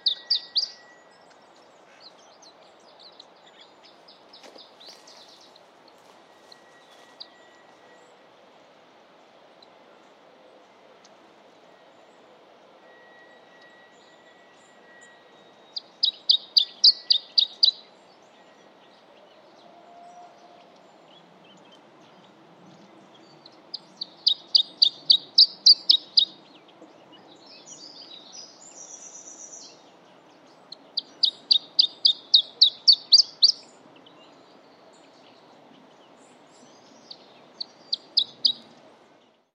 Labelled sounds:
Iberian Chiffchaff (Phylloscopus ibericus)
- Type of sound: subsong